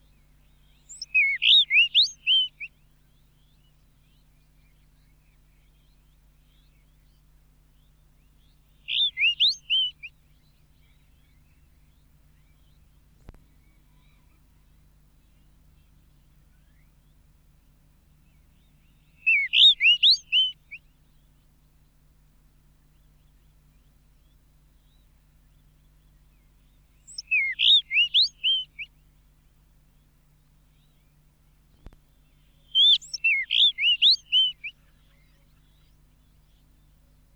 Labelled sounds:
Kurrichane Thrush (Turdus libonyana)
- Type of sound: song
- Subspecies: libonyana
- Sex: male
- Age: adult
- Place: JB Marks Local Municipality (near Potchefstroom), Southern DC, North West, South Africa
- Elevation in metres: 1300
- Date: 1968-02-14 06:30